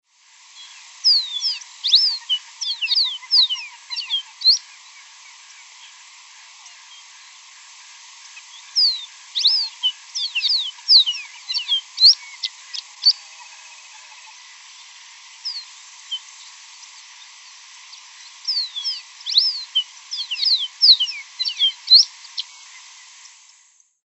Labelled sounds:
Marsh Seedeater (Sporophila palustris)
- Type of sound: song
- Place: Ruta 39, Corrientes, Argentina
- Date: 2003-12-04